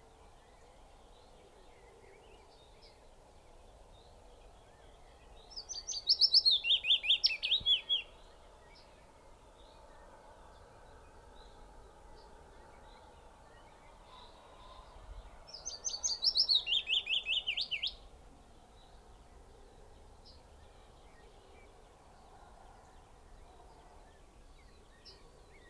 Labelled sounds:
Willow Warbler (Phylloscopus trochilus)
- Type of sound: song